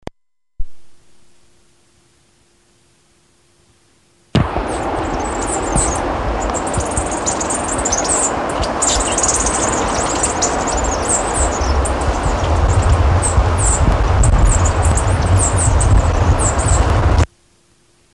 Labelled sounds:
Parodi's Hemispingus (Kleinothraupis parodii)
- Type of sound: chatter
- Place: Carrizales, Abra Malaga Area, Cusco, Peru
- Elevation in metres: 3410
- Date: 2008-08-17 10:45
- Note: Group of three individuals